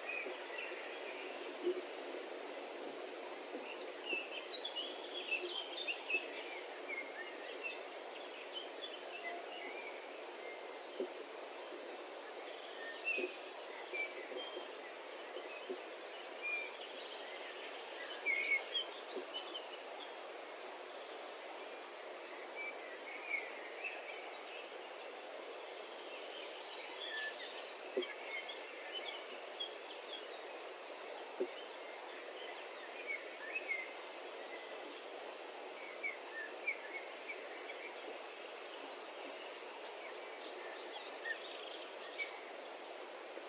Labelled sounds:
Dunnock (Prunella modularis)
- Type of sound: call